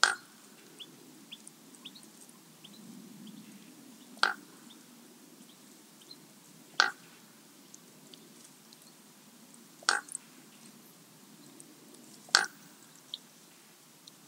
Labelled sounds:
Northern Raven (Corvus corax)
- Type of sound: call